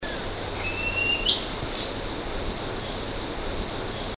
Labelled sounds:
Peruvian Tyrannulet (Zimmerius viridiflavus)
- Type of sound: song
- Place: Afluente, San Martin, Peru
- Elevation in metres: 1500
- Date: 2002-10-11 08:00
- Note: Taxonomy of this group still unclear. See SACC prop 363